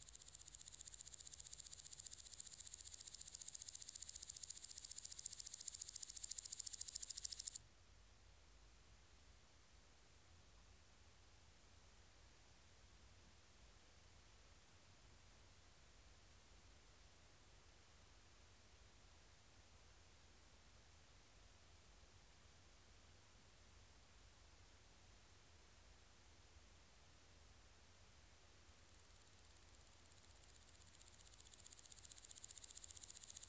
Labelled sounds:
Woodland Grasshopper (Omocestus rufipes)